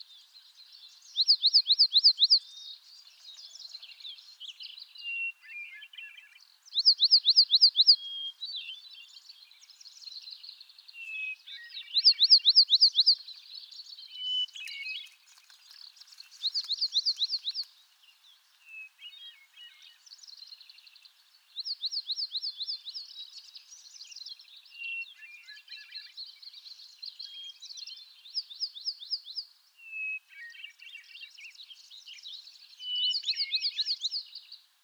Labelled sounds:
Dark-eyed Junco (Junco hyemalis)
- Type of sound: song